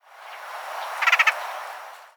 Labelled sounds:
Austral Blackbird (Curaeus curaeus)
- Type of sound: begging call, call
- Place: Naltahua, Chile
- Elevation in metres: 260
- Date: 2017-11-26 20:30